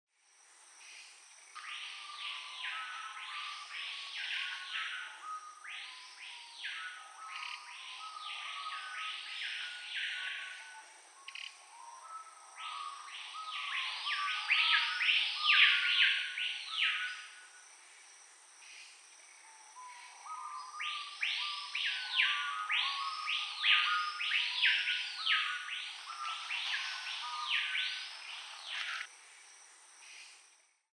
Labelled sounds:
Screaming Piha (Lipaugus vociferans)
- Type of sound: song
- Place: ARCC, Madre de Dios, Peru
- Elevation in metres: 240
- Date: 2013-03-05 11:23